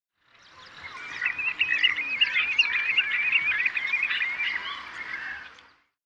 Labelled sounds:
Common Ringed Plover (Charadrius hiaticula)